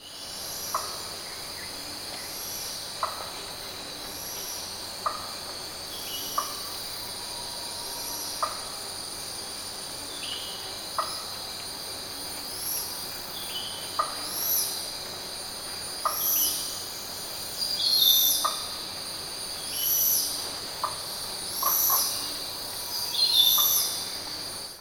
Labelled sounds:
Chestnut-breasted Malkoha (Phaenicophaeus curvirostris)
- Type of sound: call
- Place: Kubah National Park, near Kuching, Sarawak, Malaysia
- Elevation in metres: 300
- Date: 2011-10-13 09:00
- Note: Knocking call